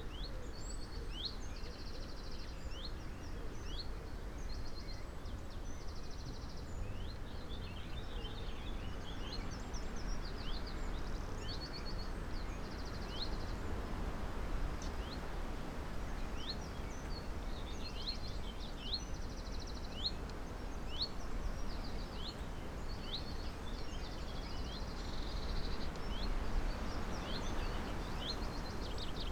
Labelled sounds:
Common Chiffchaff (Phylloscopus collybita)